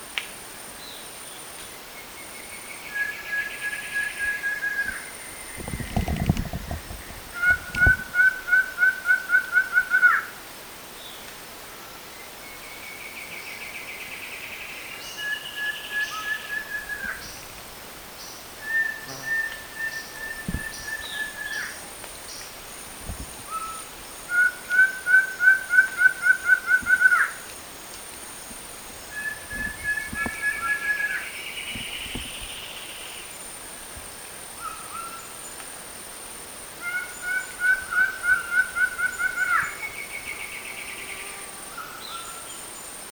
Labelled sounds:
Plain-winged Antshrike (Thamnophilus schistaceus)
- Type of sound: song